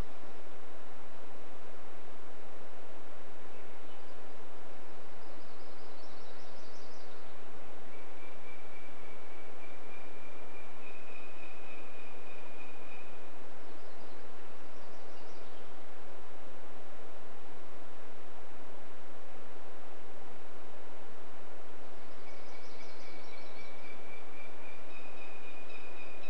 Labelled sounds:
Northern Goshawk (Accipiter gentilis)
- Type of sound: call